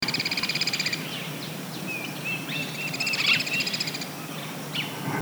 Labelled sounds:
Brown-capped Pygmy Woodpecker (Yungipicus nanus)
- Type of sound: song
- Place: Melghat Tiger Reserve, Maharashtra, India
- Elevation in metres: 650
- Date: 2013-01-31 06:35
- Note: In a small mixed species flock